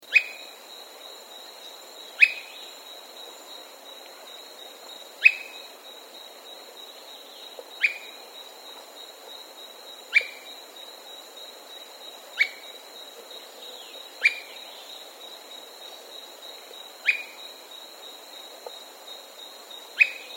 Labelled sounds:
Brown-crested Flycatcher (Myiarchus tyrannulus)
- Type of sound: call
- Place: Serranía Pilón, Pilón Lajas Biosphere Reserve, Beni, Bolivia
- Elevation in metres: 350
- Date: 1997-06-06 16:34
- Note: At 710 m